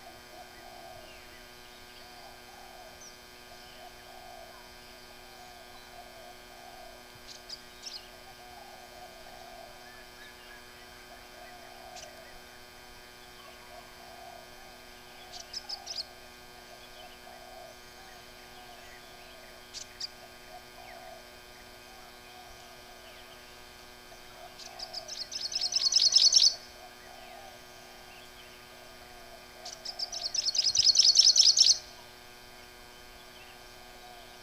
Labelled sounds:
Grey-breasted Prinia (Prinia hodgsonii)